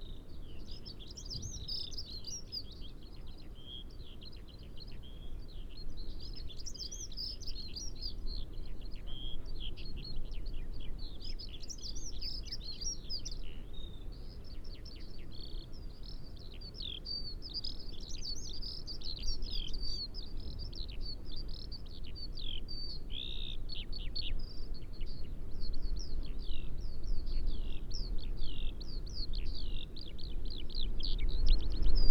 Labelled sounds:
Eurasian Skylark (Alauda arvensis)
- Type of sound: song